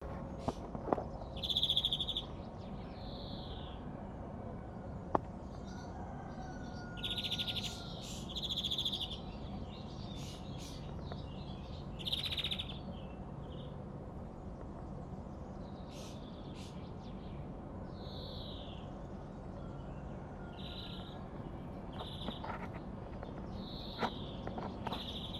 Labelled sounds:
European Greenfinch (Chloris chloris)
- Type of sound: song
- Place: Mykolaivs'kyi district, Lviv Oblast, Ukraine
- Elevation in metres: 260
- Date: 2020-04-27 08:00